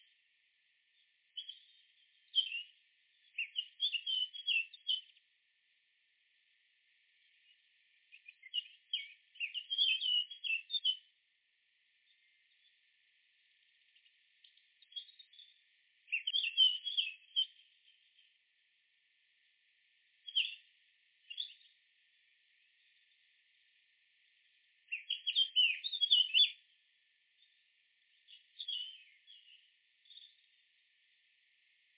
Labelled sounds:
Eurasian Blackcap (Sylvia atricapilla)
- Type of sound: song
- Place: Taboeira, Aveiro, Aveiro, Portugal
- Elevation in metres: 0
- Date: 2015-05-09 10:30
- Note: Editing: This is a cleaner part with 31 sec. of the total record. This segment was cutted of lower frequency parts to hide another bird ( Cuculus canorus) and was amplified. Both changes were done with Raven Lite 1.0. Habitat: Small agricultural fields surrounded by small trees (Bocage style) The day was clear, sunny and warm. Bird was not seen, so no other details can be given. Remark: After getting some inputs on forum it was common opinion this song is from a Sylvia atricapilla, so the species name was updated